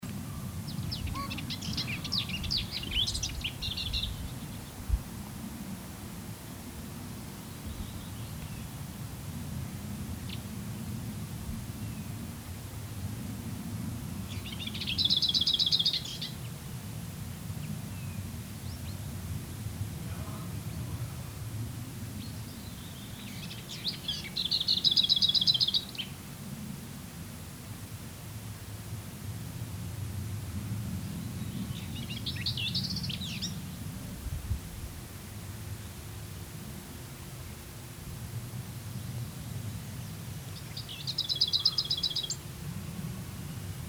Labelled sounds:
Lesser Whitethroat (Curruca curruca)
- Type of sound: subsong
- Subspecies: curruca
- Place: Hallands Väderö, Sweden
- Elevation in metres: 10
- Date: 2011-05-02